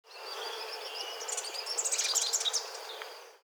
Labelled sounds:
Olive-bellied Sunbird (Cinnyris chloropygius)
- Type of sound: song
- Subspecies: orphogaster
- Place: Gwassi Hills (western foothills), Nyanza, Kenya
- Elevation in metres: 1150
- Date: 2016-10-29 11:00